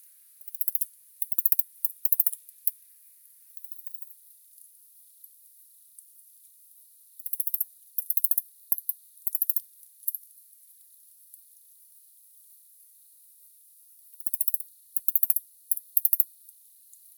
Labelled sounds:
Alpine Saw Bush-cricket (Barbitistes obtusus)
- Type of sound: calling song
- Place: Arrondissement de Carpentras (near Beaumont-du-Ventoux), Vaucluse, Provence-Alpes-Côte d'Azur, France
- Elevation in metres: 1100
- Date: 2022-07-28 22:00